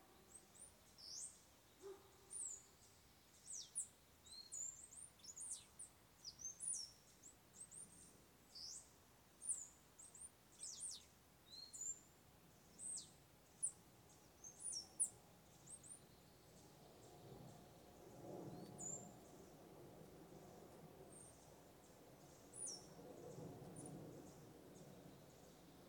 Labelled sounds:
Grey-browed Brushfinch (Arremon assimilis)
- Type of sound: song